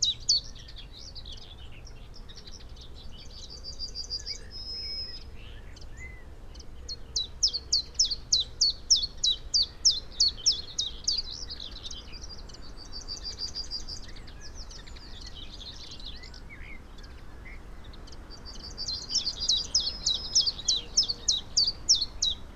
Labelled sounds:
Common Chiffchaff (Phylloscopus collybita)